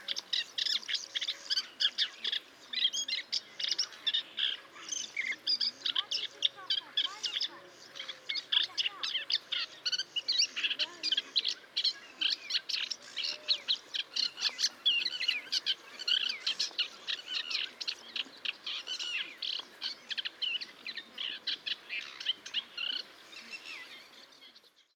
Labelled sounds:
Eurasian Reed Warbler (Acrocephalus scirpaceus)
- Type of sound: song